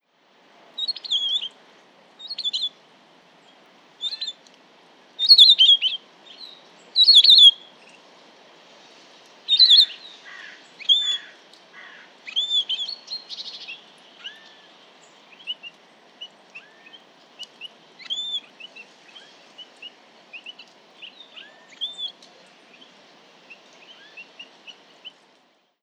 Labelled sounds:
Pine Grosbeak (Pinicola enucleator)
- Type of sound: call
- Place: Lövöudden Södra, Umeå Municipality, Västerbottens län, Sweden
- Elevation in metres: 0
- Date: 2021-11-06 13:30